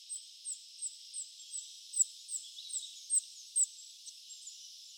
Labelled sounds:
Golden-rumped Flowerpecker (Dicaeum annae)
- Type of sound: call
- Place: Cibal, Kabupaten Manggarai, Nusa Tenggara Timur, Indonesia
- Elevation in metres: 950
- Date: 2017-06-29 08:30